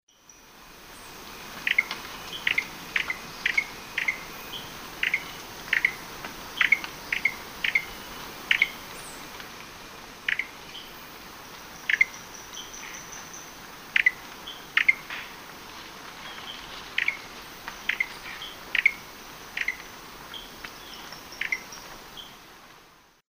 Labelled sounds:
Grey-breasted Wood Wren (Henicorhina leucophrys)
- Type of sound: alarm call
- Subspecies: hilaris
- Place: Esmeraldas: San Vicente Alto, Cordillera de Lachas, Cotacachi-Cayapas Ecological Reserve, Ecuador
- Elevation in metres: 1750